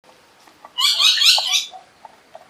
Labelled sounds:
Boat-billed Flycatcher (Megarynchus pitangua)
- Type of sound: song
- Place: Reserva do Setor Sítio de Recreio Caraíbas-Goiânia, Goiás, Brazil
- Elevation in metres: 750
- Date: 2017-12-17 16:31